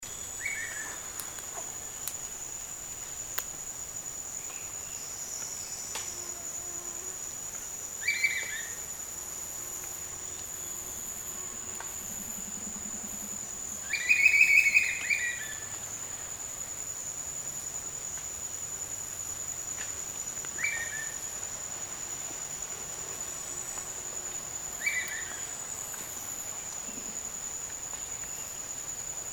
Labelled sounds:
Bright-rumped Attila (Attila spadiceus)
- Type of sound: song
- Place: Morelia, Caquetá, Colombia
- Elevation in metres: 260
- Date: 2021-05-09 07:30